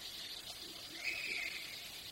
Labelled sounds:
Crested Serpent Eagle (Spilornis cheela)
- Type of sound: flight call
- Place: Way Kambas NP, Lampung, Sumatra, Indonesia
- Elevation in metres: 30
- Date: 2015-03-05 11:30